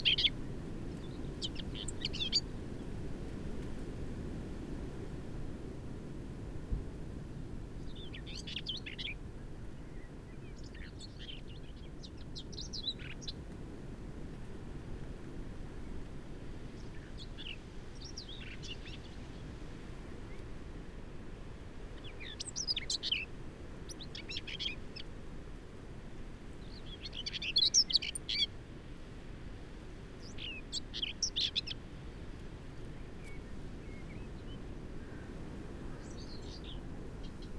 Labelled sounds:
Common Whitethroat (Curruca communis)
- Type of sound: song